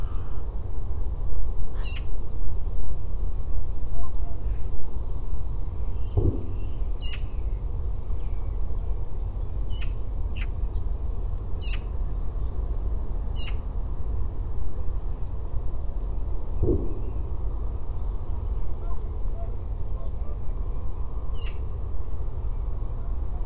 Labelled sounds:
Eurasian Magpie (Pica pica)
- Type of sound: call
- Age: adult
- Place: Tacumshin Lake (East End), County Wexford, Ireland
- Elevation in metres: 0
- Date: 2023-01-29 09:00
- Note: Chat calls